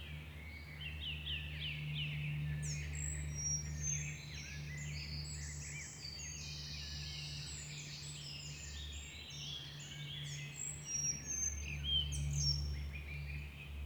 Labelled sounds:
Collared Flycatcher (Ficedula albicollis)
- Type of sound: song